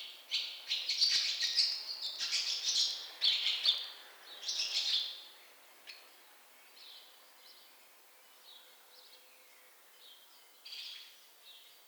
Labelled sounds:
Barn Swallow (Hirundo rustica)